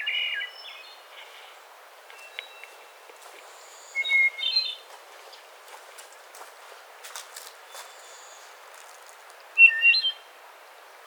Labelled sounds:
Ruddy-capped Nightingale-Thrush (Catharus frantzii)
- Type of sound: song